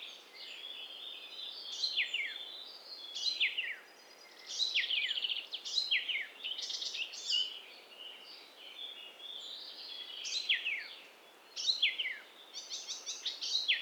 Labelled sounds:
Icterine Warbler (Hippolais icterina)
- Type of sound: song